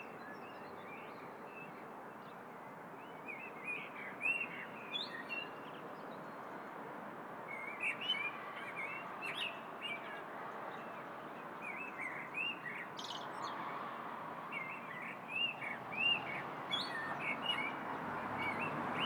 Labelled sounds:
Common Blackbird (Turdus merula)
- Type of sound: song